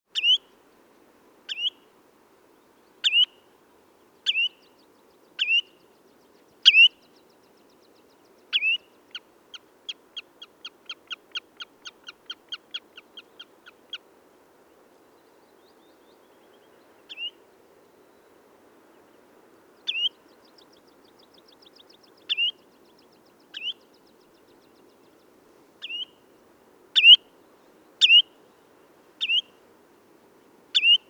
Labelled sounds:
Spotted Redshank (Tringa erythropus)
- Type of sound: alarm call
- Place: Tavvavuoma, Lappland, Sweden
- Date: 2010-06-22 04:18